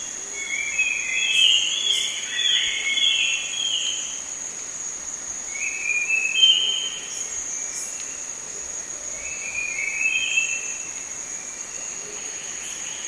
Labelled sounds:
Sulawesi Babbler (Pellorneum celebense)
- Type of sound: song
- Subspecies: celebense
- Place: Tangkoko Nature Reserve, Sulawesi, Indonesia
- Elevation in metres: 10
- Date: 2013-09-20 06:30